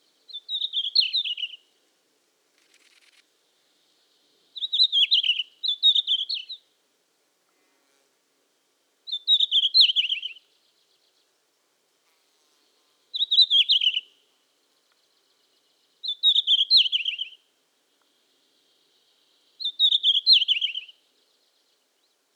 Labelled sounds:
Red-flanked Bluetail (Tarsiger cyanurus)
- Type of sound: song